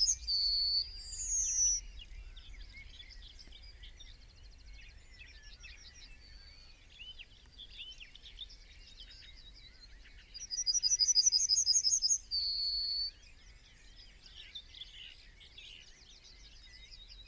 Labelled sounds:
Yellowhammer (Emberiza citrinella)